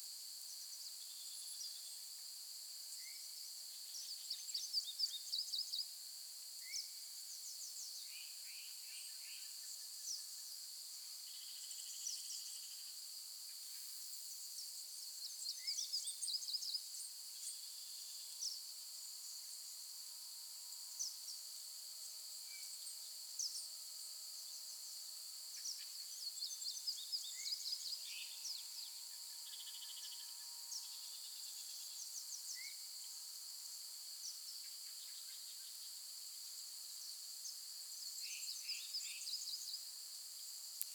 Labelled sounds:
Indigo Bunting (Passerina cyanea)
- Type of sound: song
- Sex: male
- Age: adult
- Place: Henderson, Clark County, Nevada, United States
- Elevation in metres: 420
- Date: 2023-07-04 08:00
- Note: female present, apparently territorial